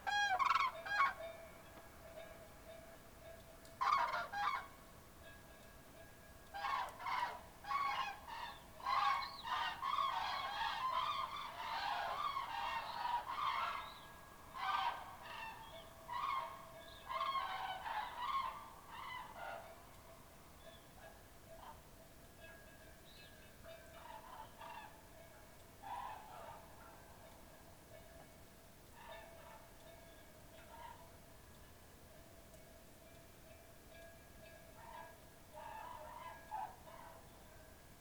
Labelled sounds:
Common Crane (Grus grus)
- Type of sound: nocturnal flight call